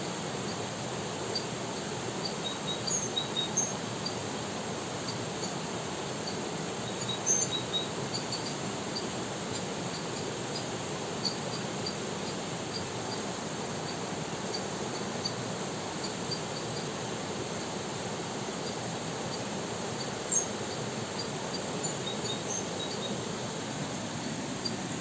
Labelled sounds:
Lesser Spotted Woodpecker (Dryobates minor)
- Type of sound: alarm call